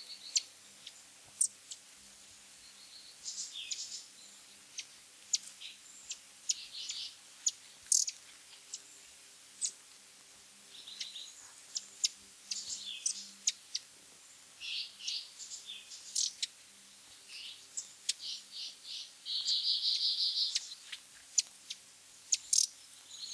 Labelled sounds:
Black-throated Bushtit (Aegithalos concinnus)
- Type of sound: call